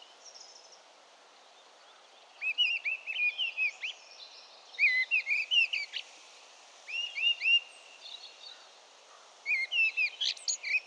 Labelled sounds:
Mistle Thrush (Turdus viscivorus)
- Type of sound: song